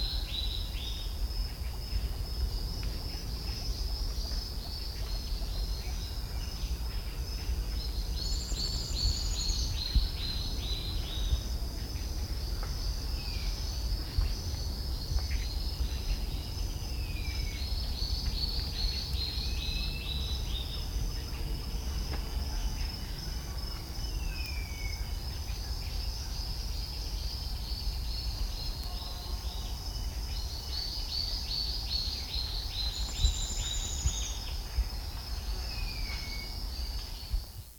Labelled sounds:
Rufous-backed Stipplethroat (Epinecrophylla haematonota)